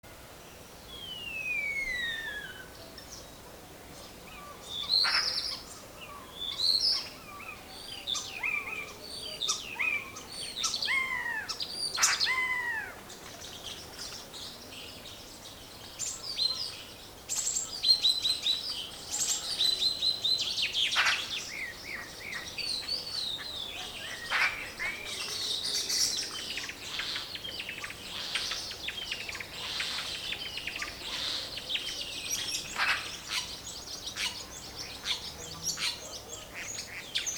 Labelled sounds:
Common Starling (Sturnus vulgaris)
- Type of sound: call
- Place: Krym, Russian Federation
- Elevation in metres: 10
- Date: 2017-06-05 06:30